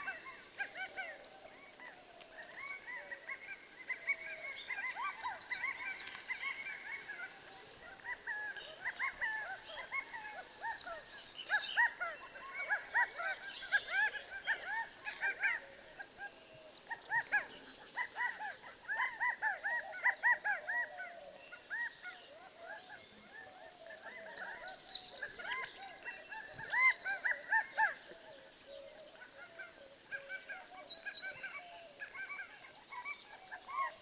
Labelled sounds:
California Quail (Callipepla californica)